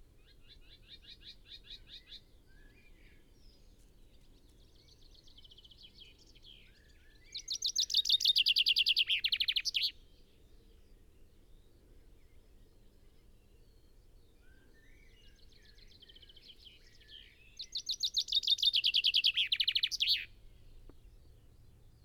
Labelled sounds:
Common Chaffinch (Fringilla coelebs)
- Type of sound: song